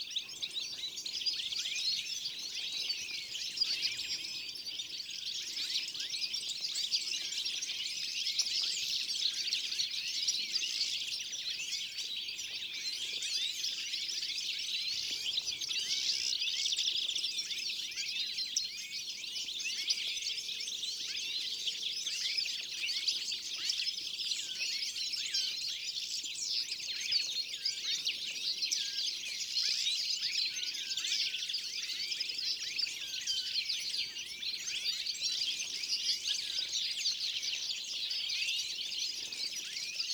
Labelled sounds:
European Goldfinch (Carduelis carduelis)
- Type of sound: song